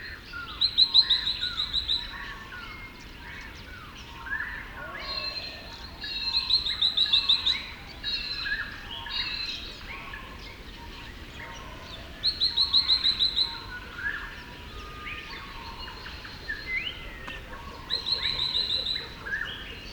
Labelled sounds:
Brown Treecreeper (Climacteris picumnus)
- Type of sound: song